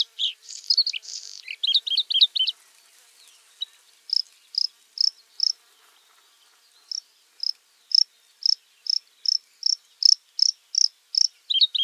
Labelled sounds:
Bluethroat (Luscinia svecica)
- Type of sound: song